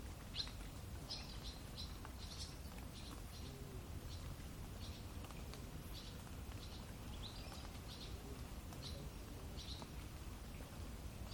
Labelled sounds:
Barn Swallow (Hirundo rustica)
- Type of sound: call, song
- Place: Region Hannover (near Uetze), Niedersachsen, Germany
- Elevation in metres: 50
- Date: 2021-08-19 12:08
- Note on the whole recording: Tascam DR-05X – recording not modified. Habitat: Nesting site under a bridge in rural area